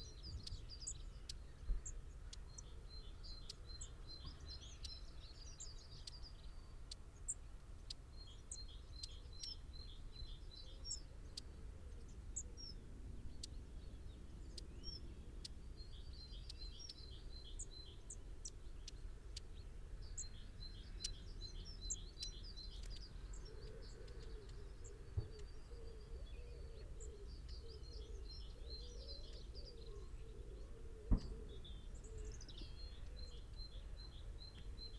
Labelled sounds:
Long-tailed Tit (Aegithalos caudatus)